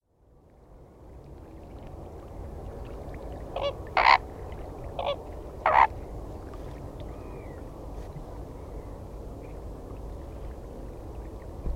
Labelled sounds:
Greater Flamingo (Phoenicopterus roseus)
- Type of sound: call
- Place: Rosolina (near Rosolina Mare), Provincia di Rovigo, Veneto, Italy
- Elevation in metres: 0
- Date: 2020-02-08 14:39